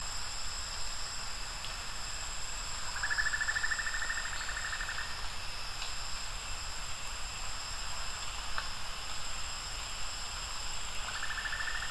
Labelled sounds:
White-necked Puffbird (Notharchus hyperrhynchus)